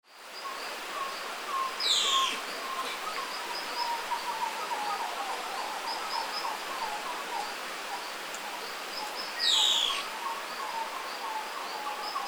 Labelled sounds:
Black-spotted Bare-eye (Phlegopsis nigromaculata)
- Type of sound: call
- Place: Pantiacolla Lodge, Madre de Dios, Peru
- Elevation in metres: 420
- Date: 2019-09-28 05:39
- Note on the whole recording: Same individual featured in XC544915